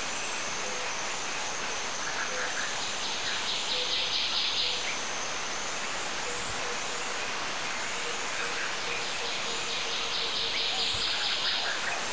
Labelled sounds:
Evergreen Forest Warbler (Bradypterus lopezi)
- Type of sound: song